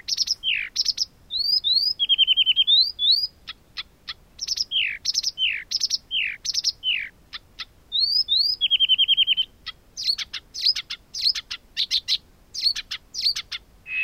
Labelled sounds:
Blyth's Reed Warbler (Acrocephalus dumetorum)
- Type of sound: song